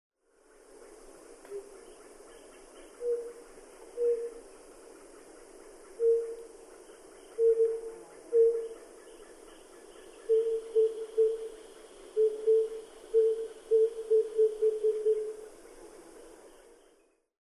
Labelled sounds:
Tambourine Dove (Turtur tympanistria)
- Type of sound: song
- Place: Atewa Range, Sagyimase, Ghana
- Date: 2022-03-11 12:30